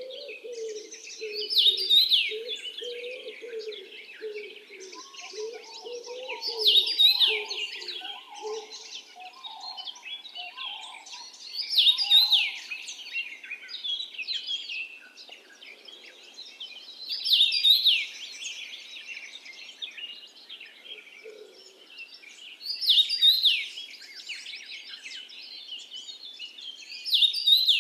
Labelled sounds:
Common Rosefinch (Carpodacus erythrinus)
- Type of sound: song